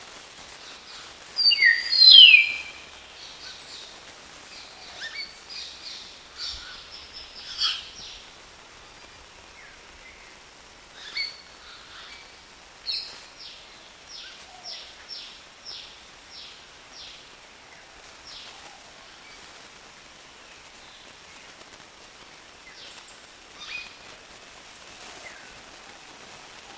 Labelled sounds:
Southern Hill Myna (Gracula indica)
- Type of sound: song
- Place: Kandy, Sri Lanka
- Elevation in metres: 600
- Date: 2014-12-11 07:00